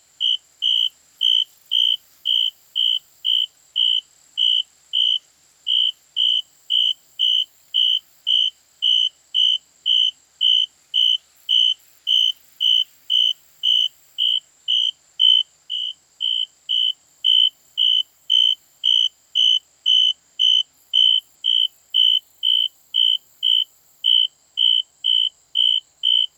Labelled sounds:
Oecanthus euryelytra
- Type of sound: calling song